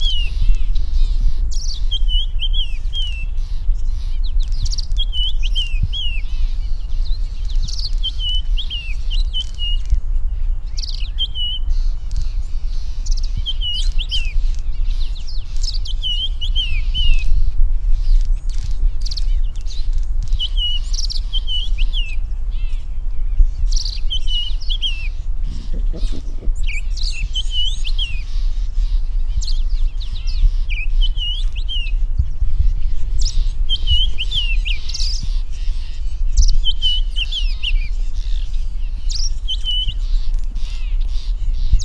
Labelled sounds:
White-browed Scrub Robin (Cercotrichas leucophrys)
- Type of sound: call